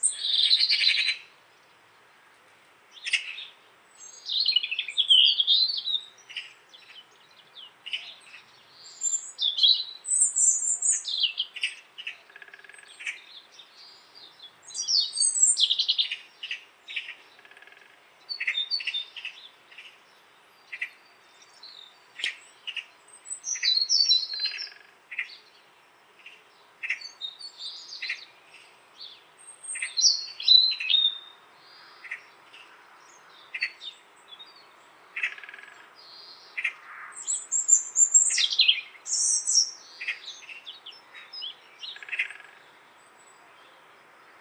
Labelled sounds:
Eurasian Magpie (Pica pica)
- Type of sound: begging call